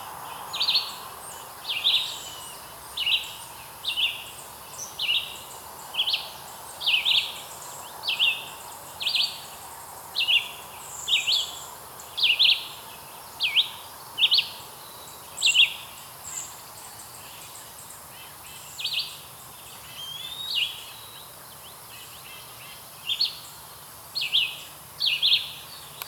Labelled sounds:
Red-eyed Vireo (Vireo olivaceus)
- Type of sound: song